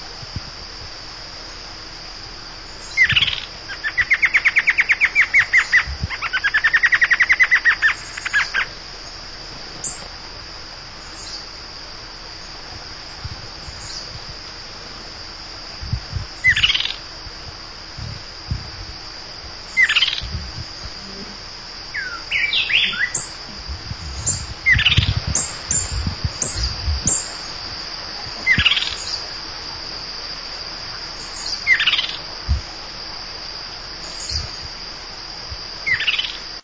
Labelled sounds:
Large-billed Antwren (Herpsilochmus longirostris)
- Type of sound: song